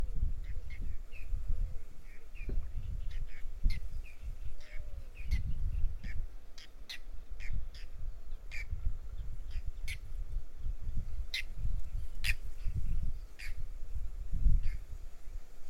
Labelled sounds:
Whiskered Tern (Chlidonias hybrida)
- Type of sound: call
- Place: Baix Ebre (near Deltebre), Tarragona, Catalunya, Spain
- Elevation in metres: 0
- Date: 2020-05-25 09:00